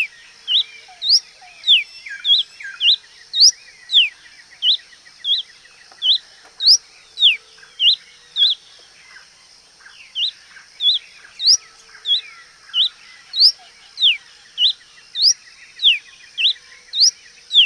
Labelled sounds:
Yellow-billed Cardinal (Paroaria capitata)
- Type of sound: song